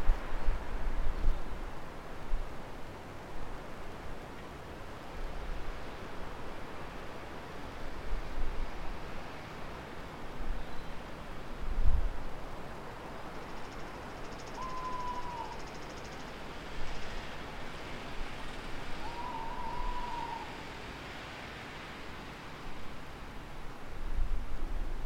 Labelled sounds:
Tawny Owl (Strix aluco)
- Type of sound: song